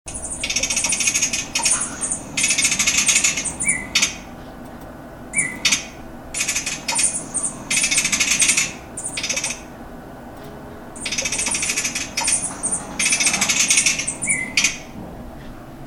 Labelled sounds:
Star-chested Treerunner (Margarornis stellatus)
- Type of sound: song
- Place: Reserva Natural Mesenia - Paramillo, Colombia
- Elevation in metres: 2300
- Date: 2012-02-18 09:56